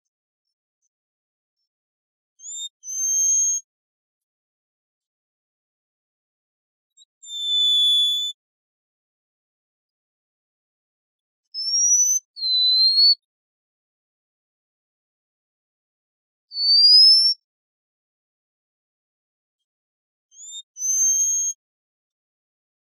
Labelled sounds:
Short-clawed Lark (Certhilauda chuana)
- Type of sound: song